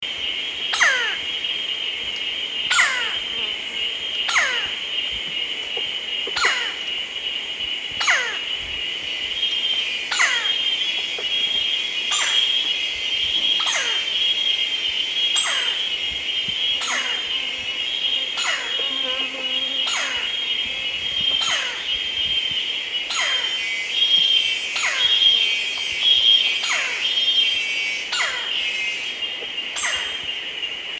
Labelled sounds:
Red-necked Woodpecker (Campephilus rubricollis)
- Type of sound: call
- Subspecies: rubricollis
- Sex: male
- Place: Amajari, State of Roraima, Brazil
- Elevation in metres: 130
- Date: 2019-03-31 07:30